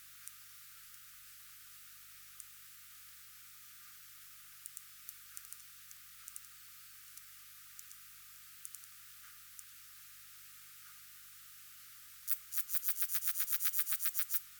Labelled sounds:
Sickle-bearing Bush-cricket (Phaneroptera falcata)
- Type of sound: calling song
- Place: Elsass, Pont d' Aspach bei Mulhouse, France
- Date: 1980-09-26